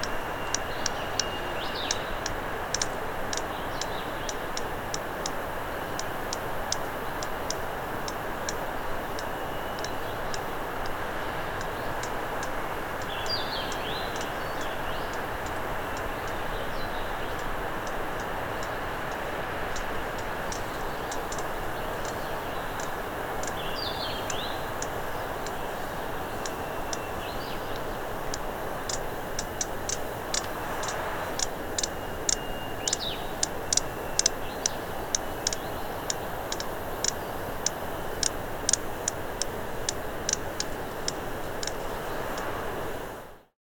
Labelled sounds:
Brown-flanked Bush Warbler (Horornis fortipes)
- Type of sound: call